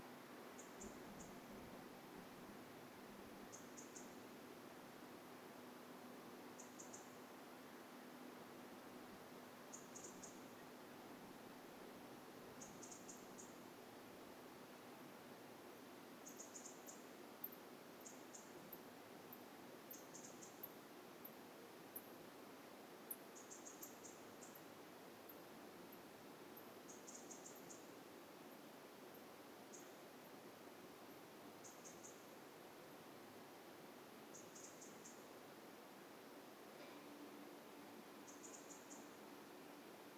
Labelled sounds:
European Robin (Erithacus rubecula)
- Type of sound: call
- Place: Valencia city, Comunidad Valenciana, Spain
- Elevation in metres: 10
- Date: 2020-03-19 02:00
- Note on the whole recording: high pass filter 150 Hz. Recorded in the city